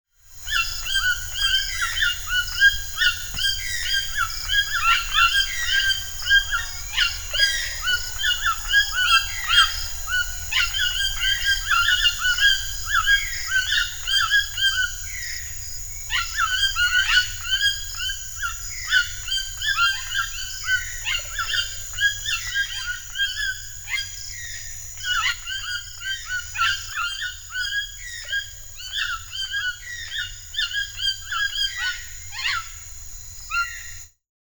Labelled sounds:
White-throated Toucan (Ramphastos tucanus)
- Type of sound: song
- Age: adult
- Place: Parauapebas, Pará, Brazil
- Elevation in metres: 240
- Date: 2022-06-29 09:55